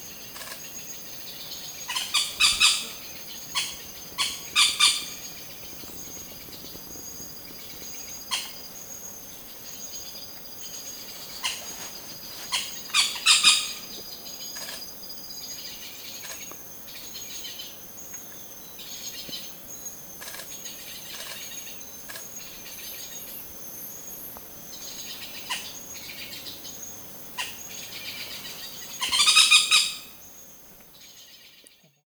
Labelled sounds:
Ochre-marked Parakeet (Pyrrhura cruentata)
- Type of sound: canto/chamado
- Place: Matinha boa perto de Poções, Brazil
- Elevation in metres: 920
- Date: 2018-02-26 17:30
- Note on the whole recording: Filhotes dentro do ninho e adulto sentinela fora do ninho